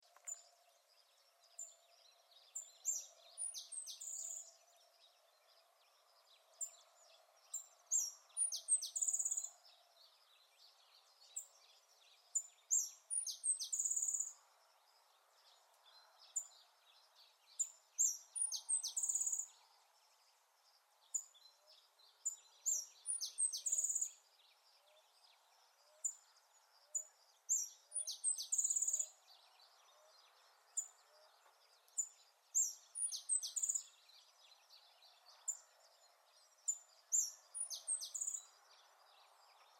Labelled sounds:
Cinnamon-tailed Sparrow (Peucaea sumichrasti)
- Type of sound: song
- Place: KM244 Tehuantepec-Oaxaca highway, Oaxaca, Mexico
- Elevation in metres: 86
- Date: 2010-06-30 7:02
- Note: second of four different song types from same individual